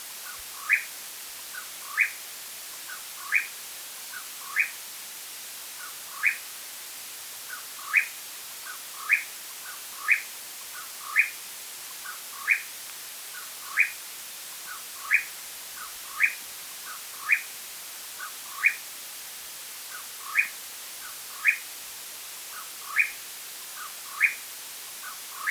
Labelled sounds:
Mexican Whip-poor-will (Antrostomus arizonae)
- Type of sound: song